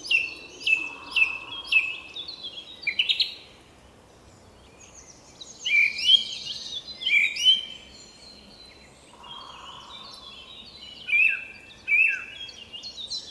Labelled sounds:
Song Thrush (Turdus philomelos)
- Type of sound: song